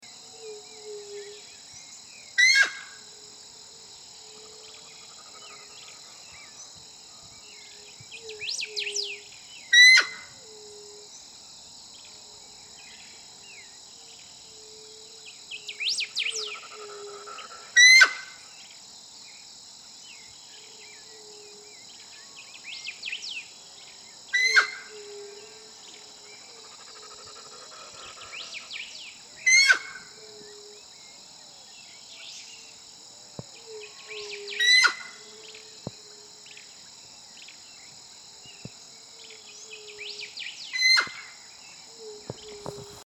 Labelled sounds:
Giant Wood Rail (Aramides ypecaha)
- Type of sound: call
- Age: adult
- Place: Barra do Quaraí, Rio Grande do Sul, Brazil
- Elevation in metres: 50
- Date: 2019-11-25 07:00